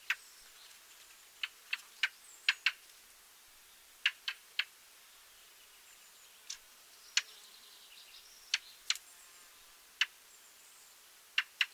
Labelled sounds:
Ring Ouzel (Turdus torquatus)
- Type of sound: alarm call